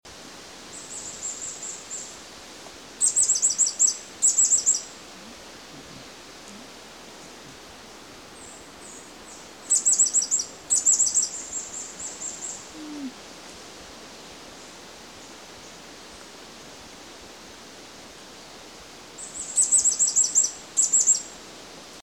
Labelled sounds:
Blue-throated Sapphire (Chlorestes eliciae)
- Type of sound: song
- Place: Parque Nacional Lomas Barbudal, Guanacaste, Costa Rica
- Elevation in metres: 125
- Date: 1993-12-03